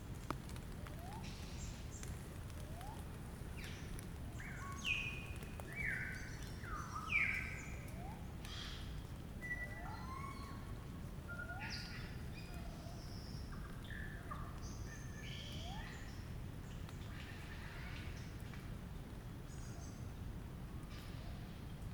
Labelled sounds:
Albert's Lyrebird (Menura alberti)